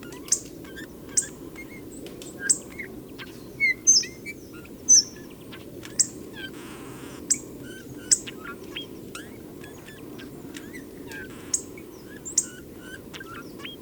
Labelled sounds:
Hawfinch (Coccothraustes coccothraustes)
- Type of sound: song